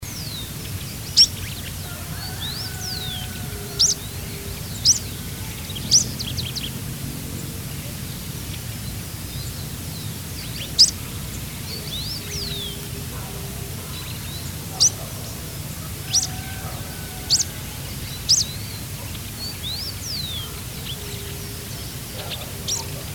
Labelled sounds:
Yungas Sparrow (Rhynchospiza dabbenei)
- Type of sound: call
- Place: Salta: Vaqueros at Río Los Yacones, Argentina
- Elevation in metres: 1300
- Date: 2015-10-25 07:07